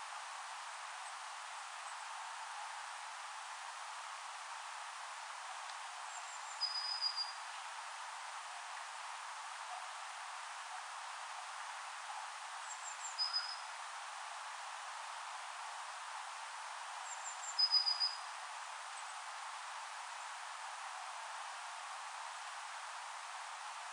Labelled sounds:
Eurasian Blue Tit (Cyanistes caeruleus)
- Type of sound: call